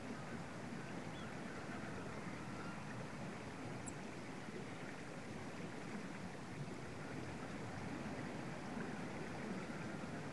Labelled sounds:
Song Thrush (Turdus philomelos)
- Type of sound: nocturnal flight call
- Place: Derrynafinnia, County Cork, Ireland
- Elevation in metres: 0
- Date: 2022-09-29 04:30